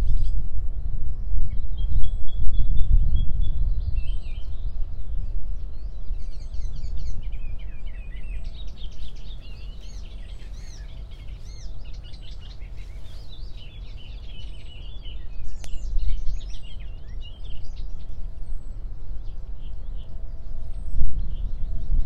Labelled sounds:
Icterine Warbler (Hippolais icterina)
- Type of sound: song